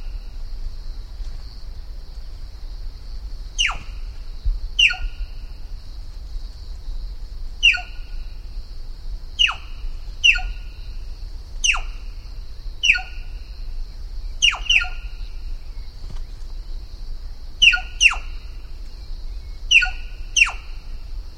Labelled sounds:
Plush-crested Jay (Cyanocorax chrysops)
- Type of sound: call